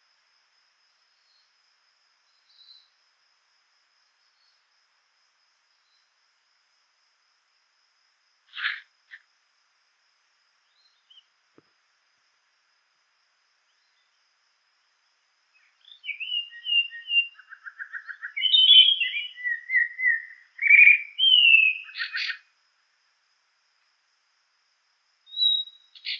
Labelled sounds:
White-crowned Robin-Chat (Cossypha albicapillus)
- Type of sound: song